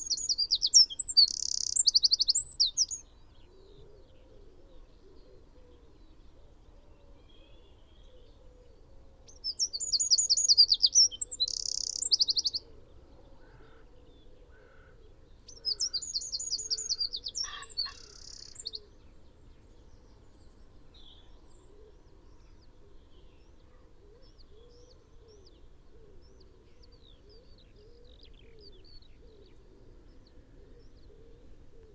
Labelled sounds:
Eurasian Wren (Troglodytes troglodytes)
- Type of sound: song